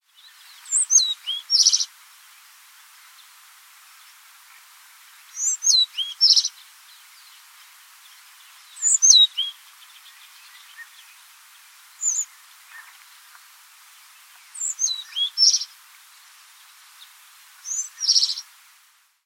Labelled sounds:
Southern Black Flycatcher (Melaenornis pammelaina)
- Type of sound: song
- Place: Port Alfred, Western District, Eastern Cape, South Africa
- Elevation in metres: 0
- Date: 2018-04-14 11:48
- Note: Calling from a single tree in an open area adjacent to a stand of exotic pines